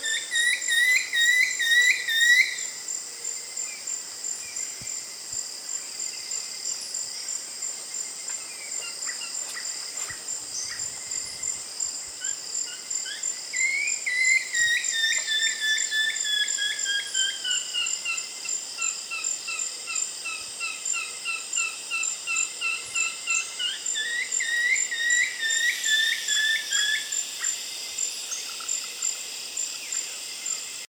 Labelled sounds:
Long-tailed Woodcreeper (Deconychura longicauda)
- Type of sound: song